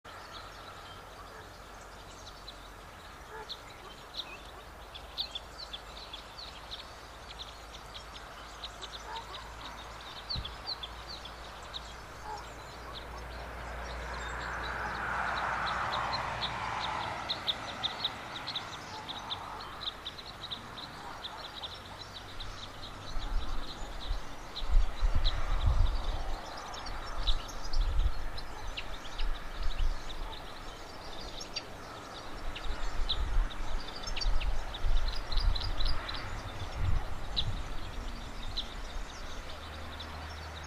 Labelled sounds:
Red Crossbill (Loxia curvirostra)
- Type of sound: call, song
- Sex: female, male
- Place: refugio de la serpiente, estepa, Sevilla, Andalucía, Spain
- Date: 2015-02-23
- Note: Crosbill songscape near a bird feeder. Mountains with forest of Pinus Alepensis with bush of Chamaerops Humilis, Timus Mastichina, Tymbra Capitata and another species. Songscape de piquituerto cerca de un comedero de pájaros. Aunque no comen en él utilizan un cable eléctrico que pasa por encima como posadero y lugar de relación. Bosque montañoso de pino carrasco con matorral sobre todo de palmito, algo poco común, y también almoraduz, tomillo salsero y otras especies ligadas a sustrato calizo